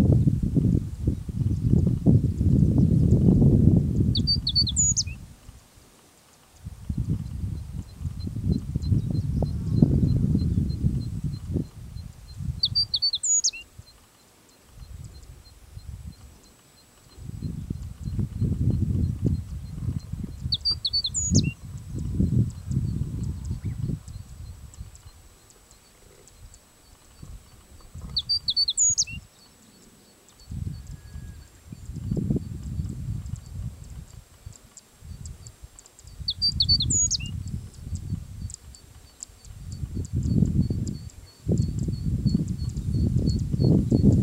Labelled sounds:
Japanese Reed Bunting (Emberiza yessoensis)
- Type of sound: song